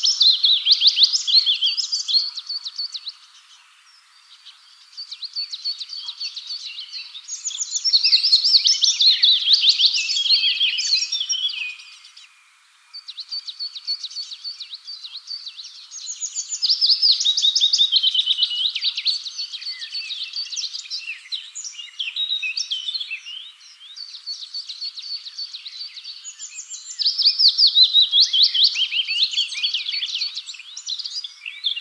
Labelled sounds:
Willow Warbler (Phylloscopus trochilus)
- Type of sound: song